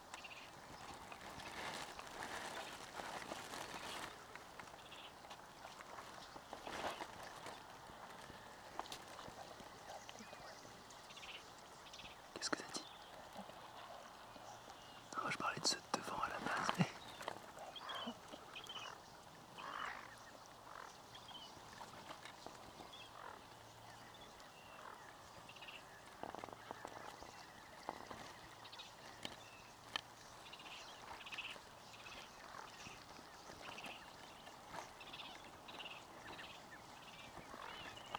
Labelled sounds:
Tufted Duck (Aythya fuligula)
- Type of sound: call